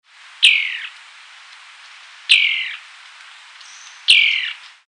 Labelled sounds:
Spot-backed Antshrike (Hypoedaleus guttatus)
- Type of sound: call
- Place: Iguazu National Park, Misiones, Argentina
- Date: 1999-06-05